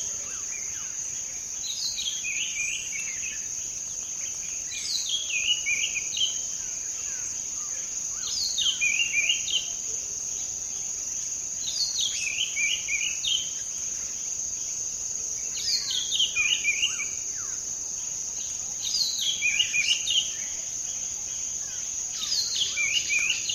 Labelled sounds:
White-browed Scrub Robin (Cercotrichas leucophrys)
- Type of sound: song